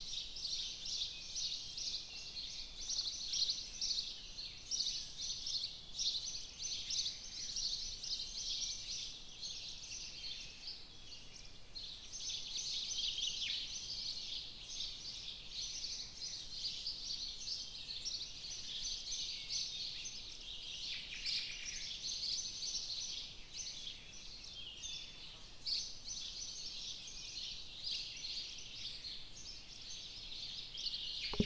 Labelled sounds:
House Sparrow (Passer domesticus)
- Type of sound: song
- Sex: male
- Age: adult
- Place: Mata da Serreta, Angra do Heroísmo, Açores, Portugal
- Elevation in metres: 220
- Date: 2023-06-11 09:13